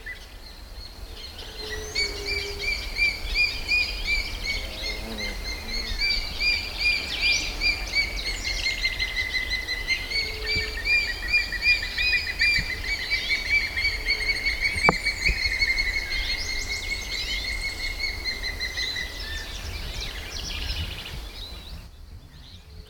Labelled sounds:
Great Black Hawk (Buteogallus urubitinga)
- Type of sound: song
- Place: Victoria, Entre Ríos, Argentina
- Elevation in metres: 10
- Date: 2021-11-07 10:20